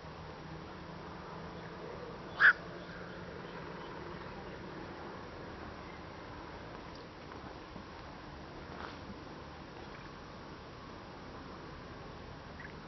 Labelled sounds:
Black-crowned Night Heron (Nycticorax nycticorax)
- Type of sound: call